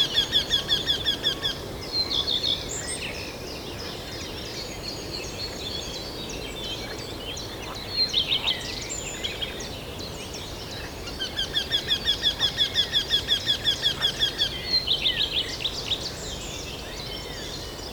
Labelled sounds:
Eurasian Wryneck (Jynx torquilla)
- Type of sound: song